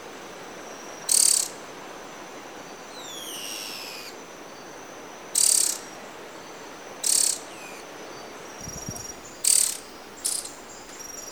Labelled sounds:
Spotted Antbird (Hylophylax naevioides)
- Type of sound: alarm call